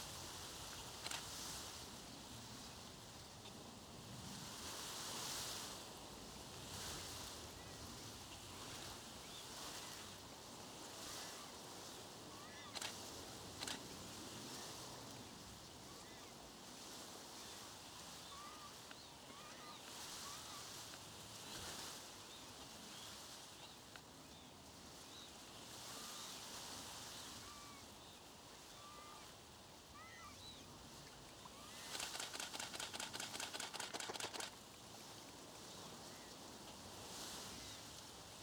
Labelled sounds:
Red-throated Loon (Gavia stellata)